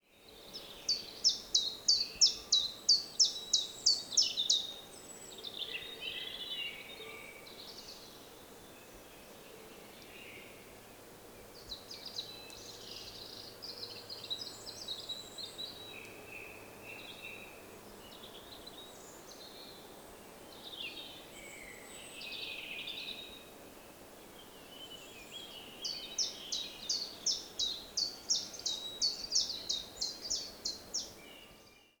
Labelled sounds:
Common Chiffchaff (Phylloscopus collybita)
- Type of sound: song
- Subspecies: collybita
- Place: Noalhac, Lozère, Languedoc-Roussillon Midi-Pyrénées, France
- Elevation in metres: 1200
- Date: 2016-06-25 21:30